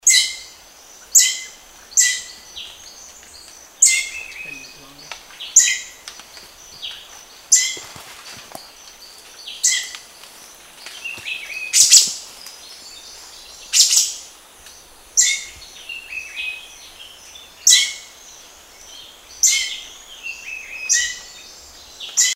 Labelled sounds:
Bernier's Vanga (Oriolia bernieri)
- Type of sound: call
- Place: Chez Arol, Masoala NP, Madagascar
- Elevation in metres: 200
- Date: 2013-12-06 09:00